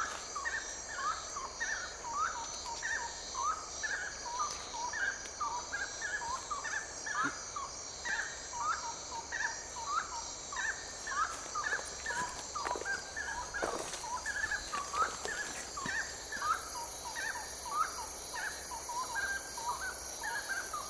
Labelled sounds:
Grey-cowled Wood Rail (Aramides cajaneus)
- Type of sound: call